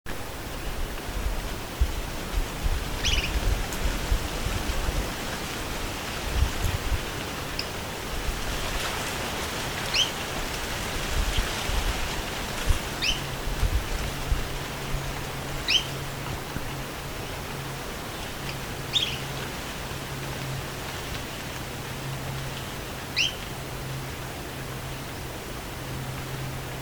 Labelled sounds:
Stripe-necked Tody-Tyrant (Hemitriccus striaticollis)
- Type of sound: call
- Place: Puerto Lopez, Meta, Colombia
- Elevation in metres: 170
- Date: 2013-03-06 11:30